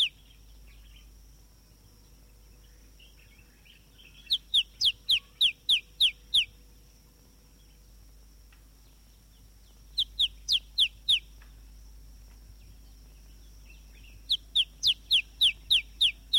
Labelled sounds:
Splendid Sunbird (Cinnyris coccinigastrus)
- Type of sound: song